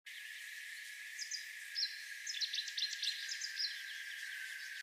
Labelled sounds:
Cetti's Warbler (Cettia cetti)
- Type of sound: song
- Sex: male
- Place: parque del alamillo, sevilla, andalucía, Spain
- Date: 2015-03-14